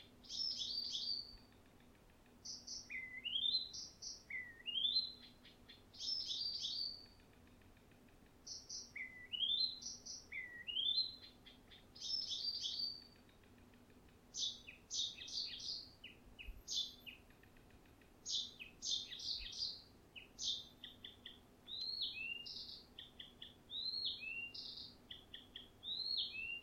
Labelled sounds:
Blyth's Reed Warbler (Acrocephalus dumetorum)
- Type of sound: song